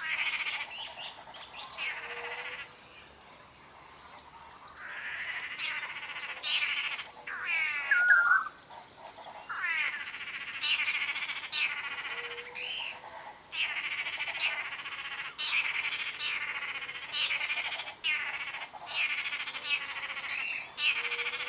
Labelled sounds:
Lance-tailed Manakin (Chiroxiphia lanceolata)